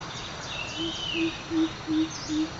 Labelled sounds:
Greater Coucal (Centropus sinensis)
- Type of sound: song
- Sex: male
- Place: Lao Cai, Vietnam
- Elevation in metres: 120
- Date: 2009-04-08